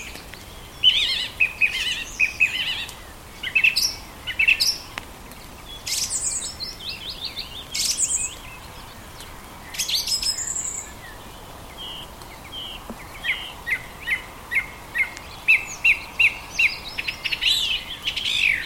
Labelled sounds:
Song Thrush (Turdus philomelos)
- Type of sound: song